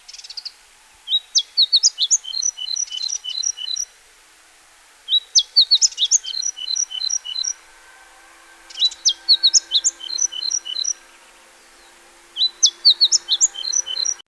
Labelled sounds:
Short-winged Cisticola (Cisticola brachypterus)
- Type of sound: song